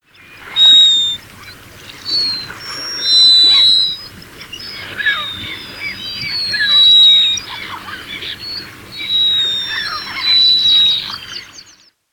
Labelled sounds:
Black Guillemot (Cepphus grylle)
- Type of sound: alarm call
- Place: Uusikaupunki, Southwest Finland, Finland
- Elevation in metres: 10
- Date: 2011-06-17 07:00